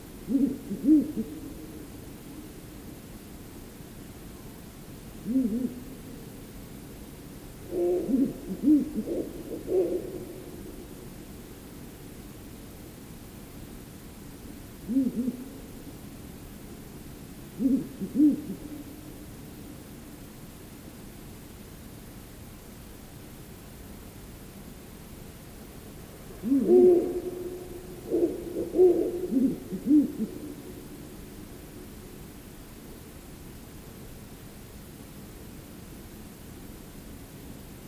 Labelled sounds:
Ural Owl (Strix uralensis)
- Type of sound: song